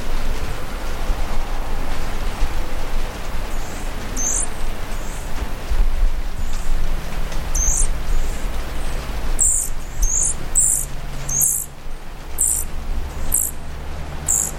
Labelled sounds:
Velvet-purple Coronet (Boissonneaua jardini)